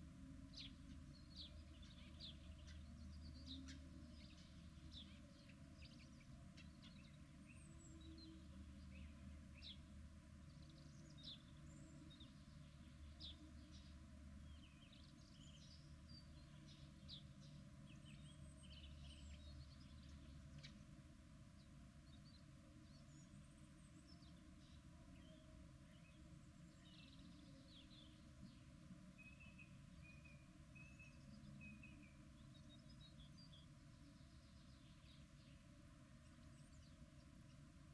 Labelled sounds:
Song Thrush (Turdus philomelos)
- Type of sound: song